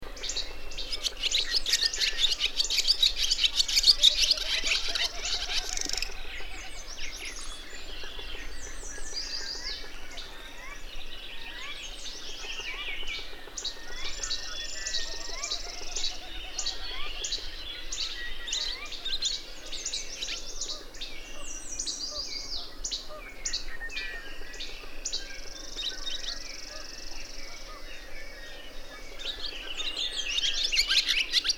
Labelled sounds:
Barn Swallow (Hirundo rustica)
- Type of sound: song
- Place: 3 km south of Fishing Lake, SK, Canada
- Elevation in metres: 3
- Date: 2013-05-21 06:48